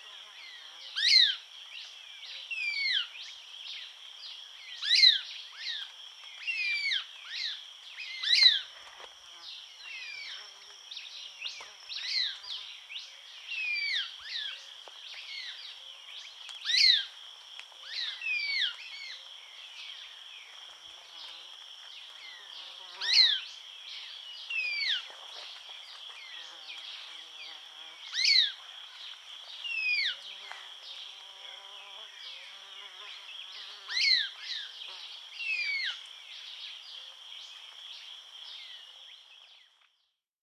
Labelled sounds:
Maranon Spinetail (Synallaxis maranonica)
- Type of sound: song